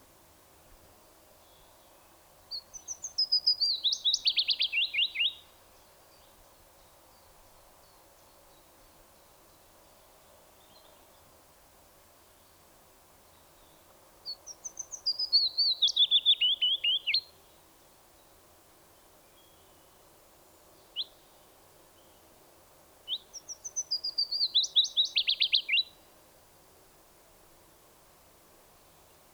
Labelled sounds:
Willow Warbler (Phylloscopus trochilus)
- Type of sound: song